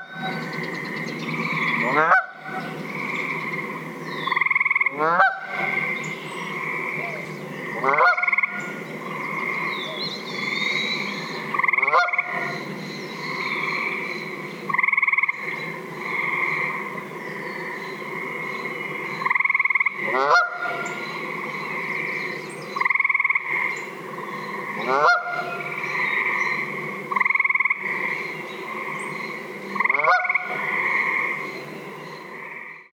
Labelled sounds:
Canada Goose (Branta canadensis)
- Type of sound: alarm call